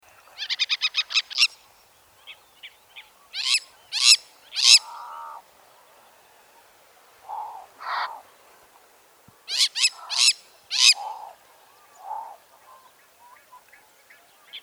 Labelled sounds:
Spot-breasted Lapwing (Vanellus melanocephalus)
- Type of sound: call
- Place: Gaysay Valley, Bale Mnts, Ethiopia
- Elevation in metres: 3100
- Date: 2015-12-12